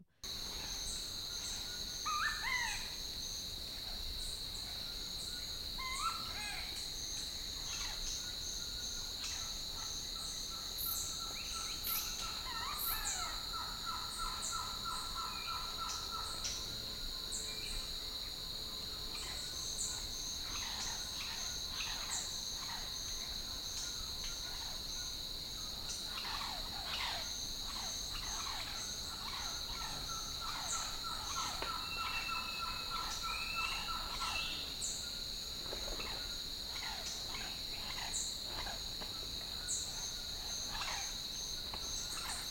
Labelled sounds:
Scaly-breasted Woodpecker (Celeus grammicus)
- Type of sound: song
- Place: Caquetá, Solano, PNN Chiribiquete, Mesay Alto, Colombia
- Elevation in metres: 350
- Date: 2000-01-01